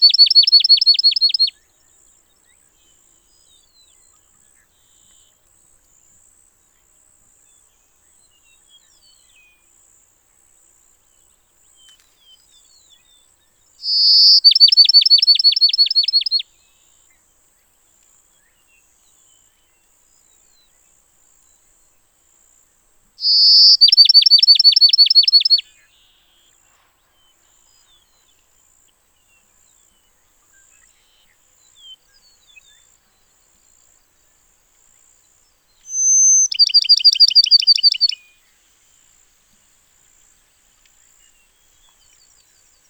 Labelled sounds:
Bachman's Sparrow (Peucaea aestivalis)
- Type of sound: song